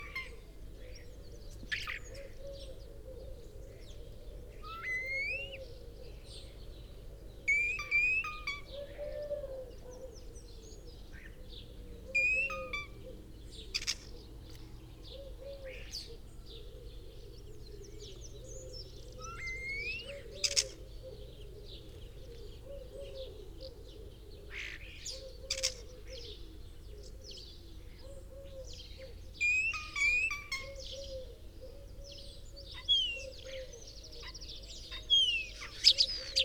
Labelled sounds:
Common Starling (Sturnus vulgaris)
- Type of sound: call, song
- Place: Ryedale District (near Helperthorpe), North Yorkshire, England, United Kingdom
- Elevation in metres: 80
- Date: 2017-08-27 08:30
- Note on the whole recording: Starling call ... song ..? not filtered ... parabolic ... background noise